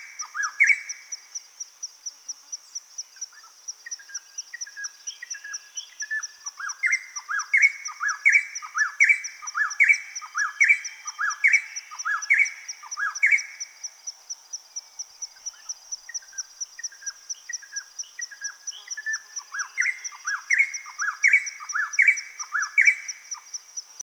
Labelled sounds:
White-browed Robin-Chat (Cossypha heuglini)
- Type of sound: song